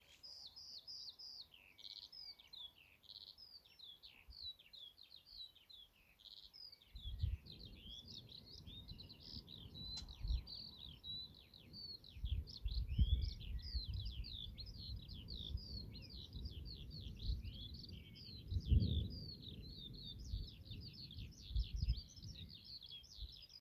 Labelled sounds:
Eurasian Skylark (Alauda arvensis)
- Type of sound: song
- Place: Celico, Province of Cosenza, Calabria, Italy
- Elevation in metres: 1100
- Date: 2023-05-05 16:30